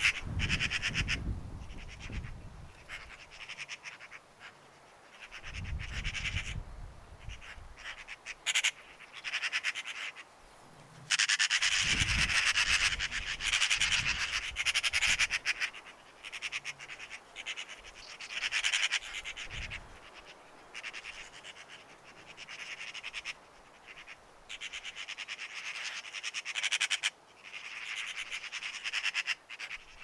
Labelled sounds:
Eurasian Magpie (Pica pica)
- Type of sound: call